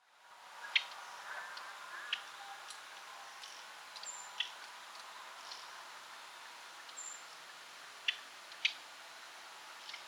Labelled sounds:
Radde's Warbler (Phylloscopus schwarzi)
- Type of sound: call
- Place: Nong Sa Ngai, Phonsavang, Vientiane Province, Laos
- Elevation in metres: 170
- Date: 2022-01-25 07:15